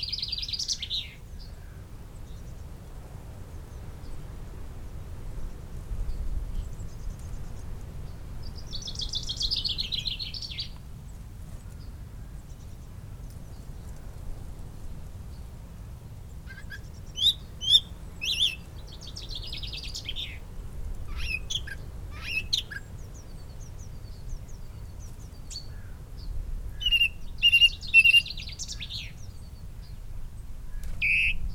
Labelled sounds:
Common Chaffinch (Fringilla coelebs)
- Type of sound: song